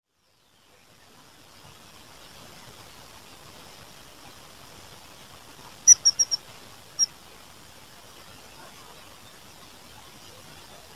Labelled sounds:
Common Kingfisher (Alcedo atthis)
- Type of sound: call
- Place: Kalavashtitsa, Strelcha, Pazardzhik Province, Bulgaria
- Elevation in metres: 500
- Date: 2015-10-09 18:04